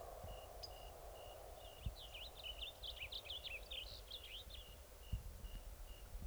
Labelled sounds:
Blue Grosbeak (Passerina caerulea)
- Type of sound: alarm call, song
- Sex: male
- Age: adult
- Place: Crystal Springs, Lincoln County, Nevada, United States
- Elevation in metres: 1200
- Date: 2021-08-02